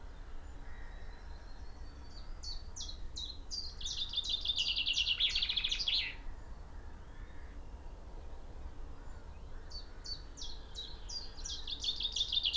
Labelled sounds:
Carrion Crow (Corvus corone)